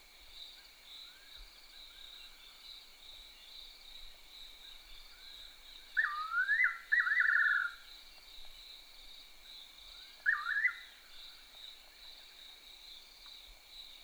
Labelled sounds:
Fiery-necked Nightjar (Caprimulgus pectoralis)
- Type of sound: song